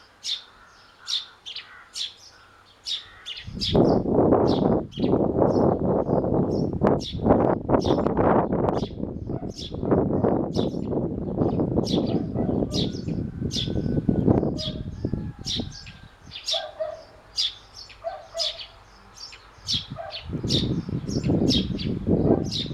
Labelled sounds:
Eurasian Tree Sparrow (Passer montanus)
- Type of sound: song